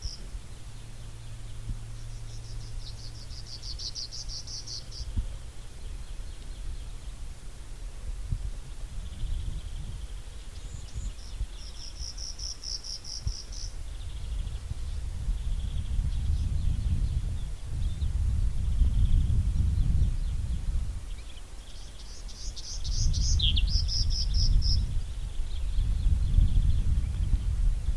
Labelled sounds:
Cyprus Wheatear (Oenanthe cypriaca)